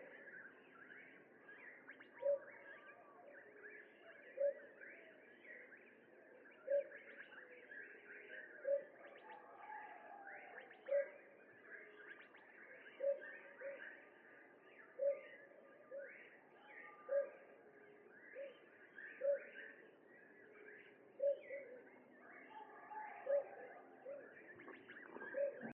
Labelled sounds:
Russet-crowned Motmot (Momotus mexicanus)
- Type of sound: call